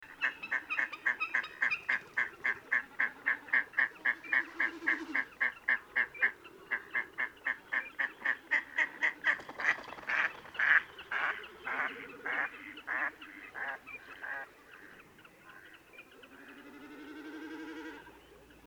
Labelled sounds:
Mallard (Anas platyrhynchos)
- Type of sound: call
- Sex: female
- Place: Ryholm, Västergötland, Sweden
- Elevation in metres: 90
- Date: 2011-04-20 21:25